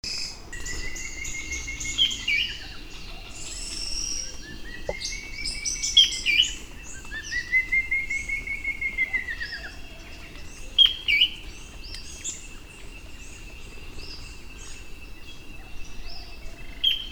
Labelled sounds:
Ferruginous Antbird (Drymophila ferruginea)
- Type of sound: song
- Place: Boa Nova wet forest, Bahia, Brazil
- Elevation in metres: 800
- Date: 2002-07-24 06:44
- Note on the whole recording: natural